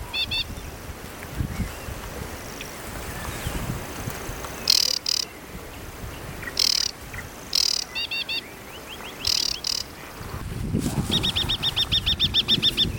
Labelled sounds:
Aquatic Warbler (Acrocephalus paludicola)
- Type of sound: song